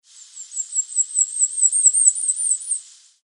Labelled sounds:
Brown-capped Whitestart (Myioborus brunniceps)
- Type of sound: song
- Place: Quebrada Las Higueritas, San Luis, Argentina
- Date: 1998-07-10